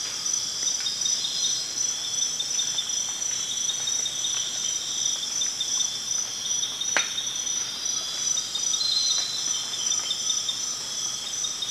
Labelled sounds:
Rufous Potoo (Nyctibius bracteatus)
- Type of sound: song